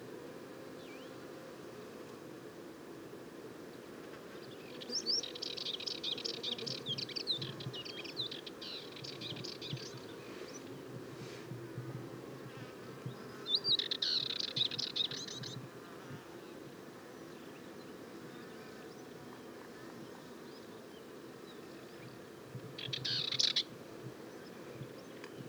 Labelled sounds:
Dartford Warbler (Curruca undata)
- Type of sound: call, song
- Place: Pla de castel, France
- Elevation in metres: 240
- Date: 2024-03-21 11:00